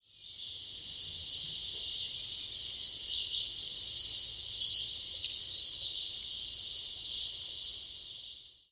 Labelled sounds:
Rufous-thighed Kite (Harpagus diodon)
- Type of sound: song
- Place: Salseiro, Vidal Ramos, Santa Catarina, Brazil
- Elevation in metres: 450
- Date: 2010-12-18 15:11